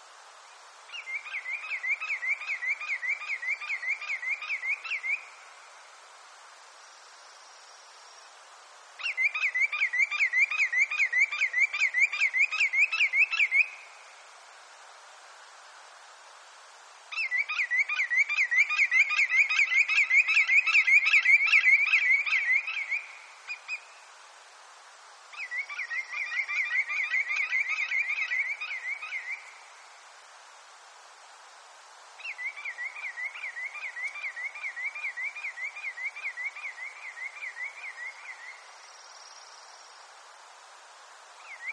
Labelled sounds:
Greater Yellowlegs (Tringa melanoleuca)
- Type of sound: call